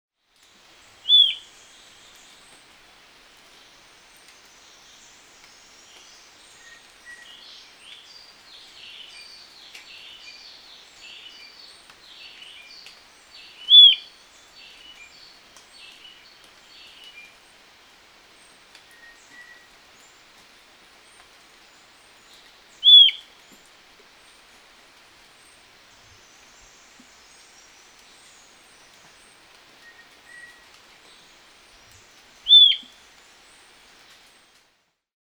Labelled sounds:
Ochre-breasted Antpitta (Grallaricula flavirostris)
- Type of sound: song
- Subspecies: mindoensis
- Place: Tandayapa Bird Lodge, Tandayapa Valley, Pichincha, Ecuador
- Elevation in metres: 1750
- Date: 2012-01-16 7:35
- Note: Natural vocalization. Taped while in hide